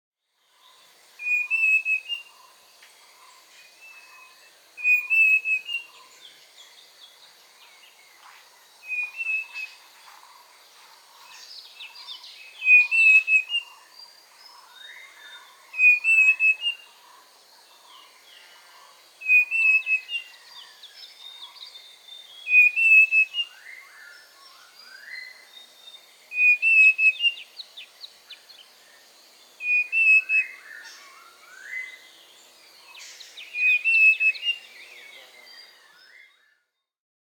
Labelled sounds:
Large Niltava (Niltava grandis)
- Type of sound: song
- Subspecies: decipiens
- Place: Fraser's Hill, Pahang, Malaysia
- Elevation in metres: 1200
- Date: 2019-09-13 07:30